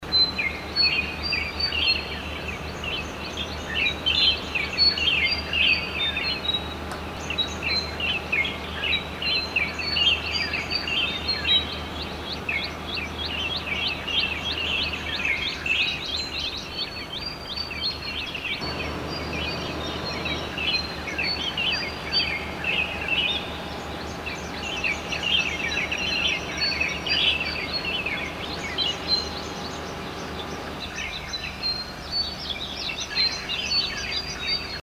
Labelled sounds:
White-throated Fantail (Rhipidura albicollis)
- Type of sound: song
- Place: Titop Island, Cat Hai District, Hai Phong, Vietnam
- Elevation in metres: 10
- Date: 2013-04-28 06:00